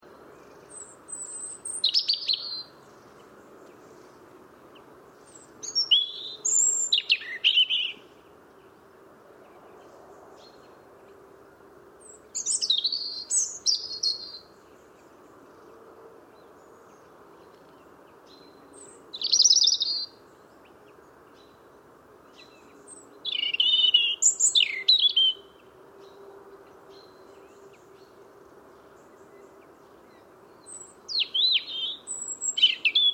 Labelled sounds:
European Robin (Erithacus rubecula)
- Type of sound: song
- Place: Plans de la Vinya nova, Collbató, Catalunya, Spain
- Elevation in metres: 440
- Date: 2017-02-23 18:03